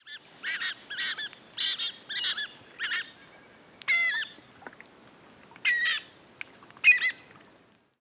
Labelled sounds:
Common Redshank (Tringa totanus)
- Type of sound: alarm call
- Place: Tiab, Hormozgan Province, Iran
- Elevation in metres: 0
- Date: 2019-12-04 12:15